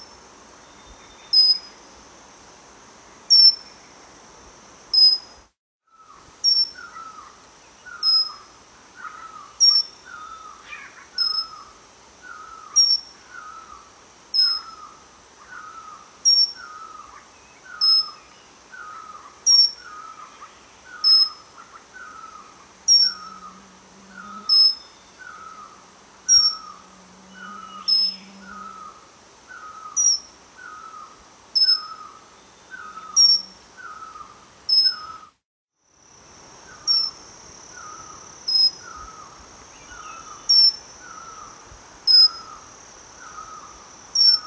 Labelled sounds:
Pygmy Cupwing (Pnoepyga pusilla)
- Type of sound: song